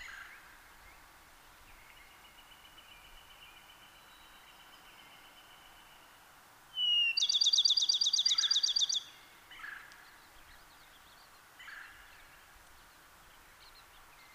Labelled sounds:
Bachman's Sparrow (Peucaea aestivalis)
- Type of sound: song